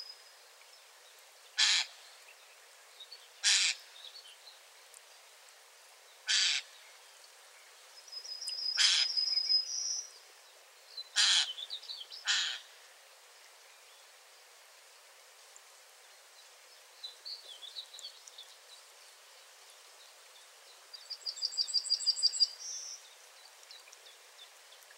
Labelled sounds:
Eurasian Jay (Garrulus glandarius)
- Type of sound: call